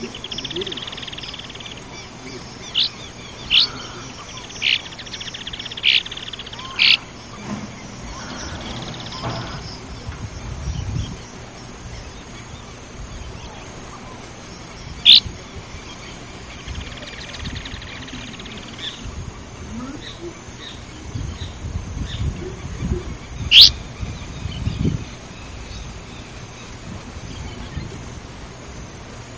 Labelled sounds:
White-winged Swallow (Tachycineta albiventer)
- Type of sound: alarm call, call, flight call, song
- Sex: female, male
- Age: adult
- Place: Goiânia, Goiânia, State of Goiás, Brazil
- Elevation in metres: 800
- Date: 2022-07-14 04:30